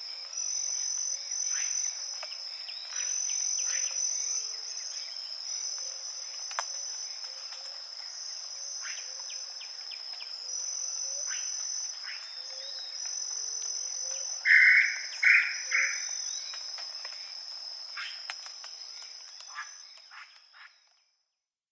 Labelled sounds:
Tataupa Tinamou (Crypturellus tataupa)
- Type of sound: song